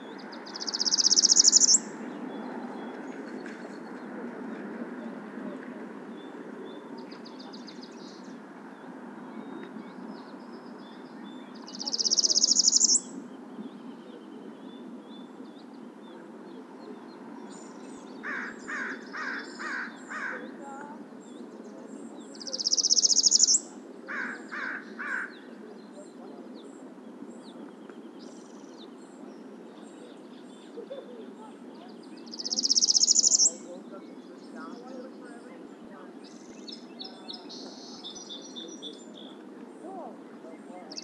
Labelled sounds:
Northern Parula (Setophaga americana)
- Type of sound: song